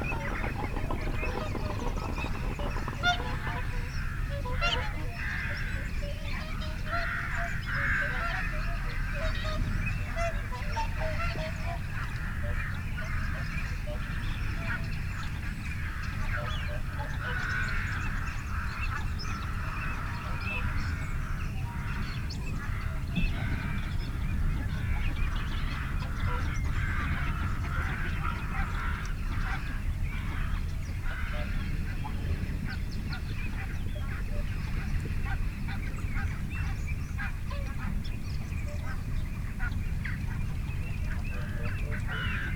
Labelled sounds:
Song Thrush (Turdus philomelos)
- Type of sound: song